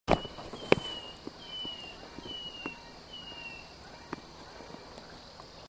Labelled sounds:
White-eared Bronze Cuckoo (Chrysococcyx meyerii)
- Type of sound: call
- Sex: male
- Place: below Warili Lodge, Southern Highlands, Papua New Guinea
- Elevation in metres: 1900
- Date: 2013-07-13 08:00
- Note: Male calling at Blue BoP site